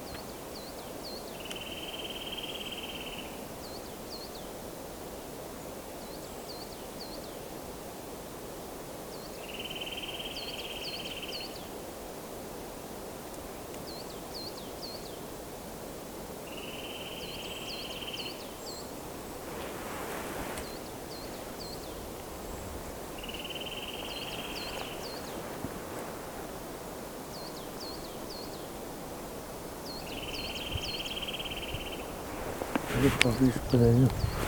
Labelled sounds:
Eurasian Nuthatch (Sitta europaea)
- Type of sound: song